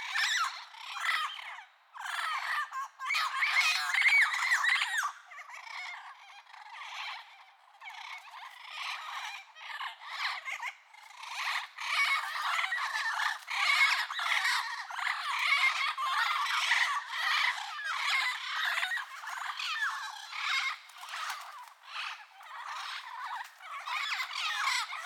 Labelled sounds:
Yellow-headed Amazon (Amazona oratrix)
- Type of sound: call